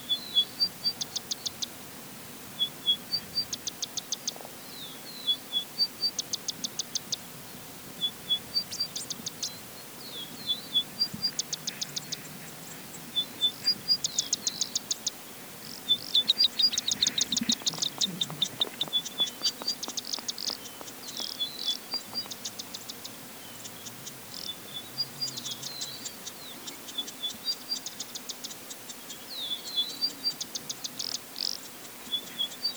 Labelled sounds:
Cloud Cisticola (Cisticola textrix)
- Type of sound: song